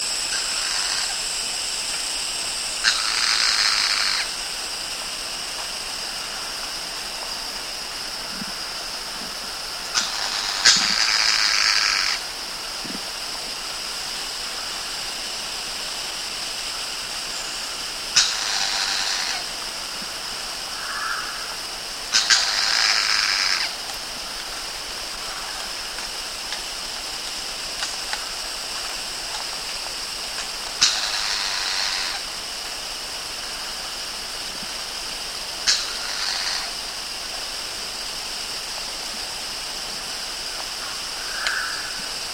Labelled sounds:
Whitehead's Broadbill (Calyptomena whiteheadi)
- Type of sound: song
- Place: Sabah; Mt. Kinabalu National Park; close to the end of the Silau-Silau trail, Malaysia
- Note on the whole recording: Previously published on AVoCet as AV4913. Certainty: 100%. ID determined by: seen. GPS: estimate from Google Earth. Narration sounds fast. Recorded July 1989